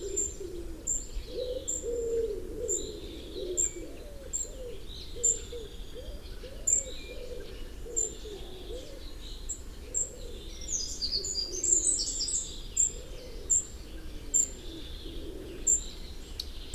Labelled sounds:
Spotted Flycatcher (Muscicapa striata)
- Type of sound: call